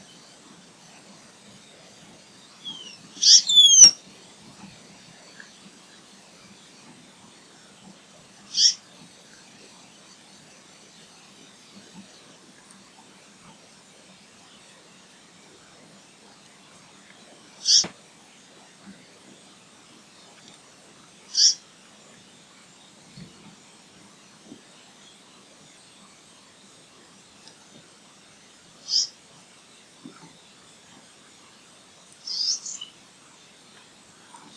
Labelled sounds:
Bushveld Pipit (Anthus caffer)
- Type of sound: call
- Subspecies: caffer
- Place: Mabusa, Nkangala, Mpumalanga, South Africa
- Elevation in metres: 1300
- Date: 2014-10-19 08:35
- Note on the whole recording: Two birds seen foraging together and calling from the ground